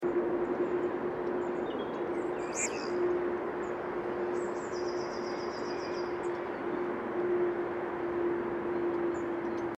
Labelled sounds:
Red-crested Pochard (Netta rufina)
- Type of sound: call
- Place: City of Westminster (near London), Greater London, England, United Kingdom
- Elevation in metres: 0
- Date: 2017-04-20 14:00